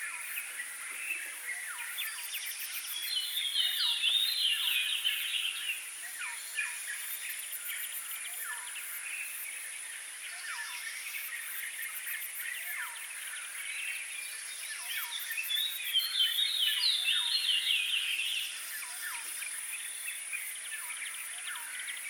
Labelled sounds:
Green White-eye (Zosterops stuhlmanni)
- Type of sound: song